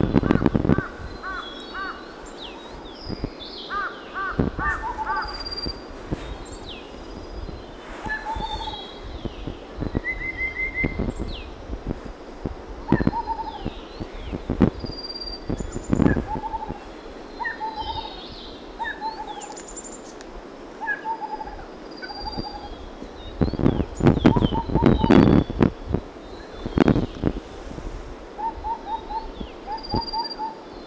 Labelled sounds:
Taiwan Scimitar Babbler (Pomatorhinus musicus)
- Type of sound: song